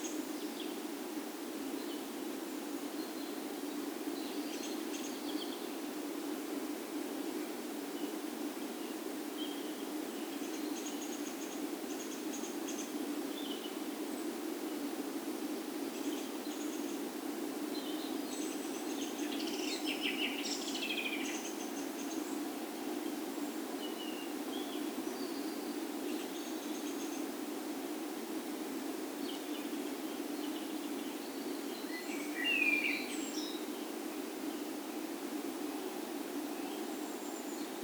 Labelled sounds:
Song Thrush (Turdus philomelos)